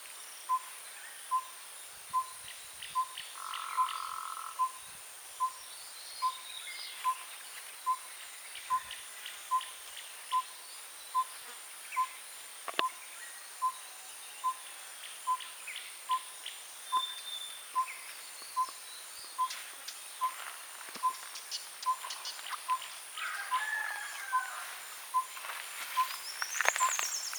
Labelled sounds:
Red-rumped Tinkerbird (Pogoniulus atroflavus)
- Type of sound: song